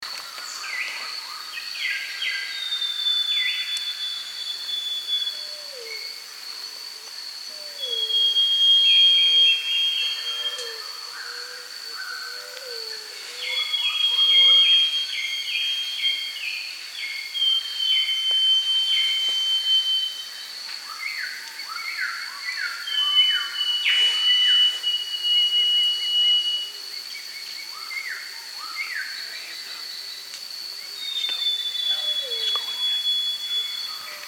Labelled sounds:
Papuan Scrub Robin (Drymodes beccarii)
- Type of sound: song
- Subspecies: beccarii
- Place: Varirata National Park, Central Province, Papua New Guinea
- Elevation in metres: 850
- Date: 2016-09-08 06:45
- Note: Papuan Scrub Robin